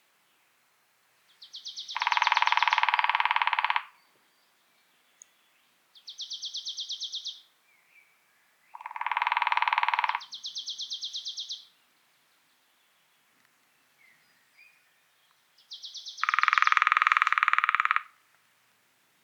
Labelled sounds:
Lesser Spotted Woodpecker (Dryobates minor)